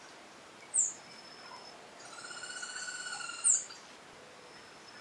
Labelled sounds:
Sepia-capped Flycatcher (Leptopogon amaurocephalus)
- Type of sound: song
- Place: Cristianópolis, Fazenda Marco Polo - Goiás, Brazil
- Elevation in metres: 800
- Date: 2022-07-08 17:22